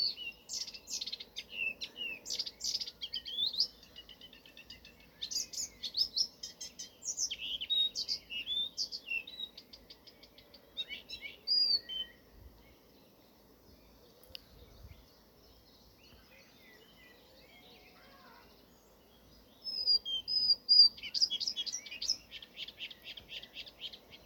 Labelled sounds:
Blyth's Reed Warbler (Acrocephalus dumetorum)
- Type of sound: song